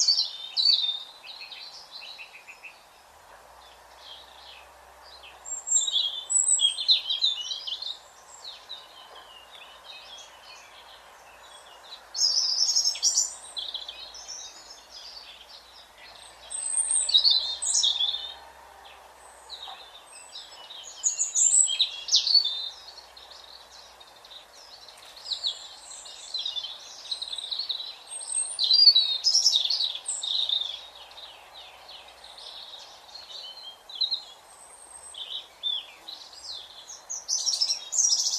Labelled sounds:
European Robin (Erithacus rubecula)
- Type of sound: song